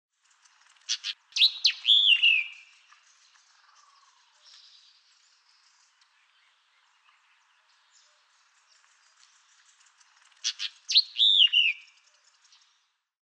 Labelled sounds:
White-winged Black Tit (Melaniparus leucomelas)
- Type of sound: song
- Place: Simbo resort, Lake Langano, Ethiopia
- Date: 2015-12-09 8:00